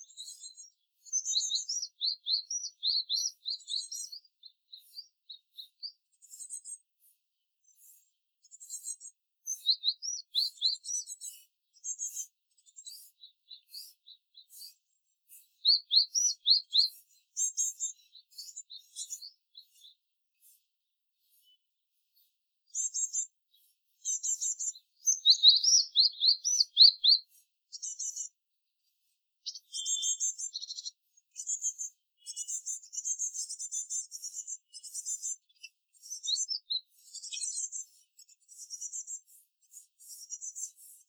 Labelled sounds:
Cinereous Tit (Parus cinereus)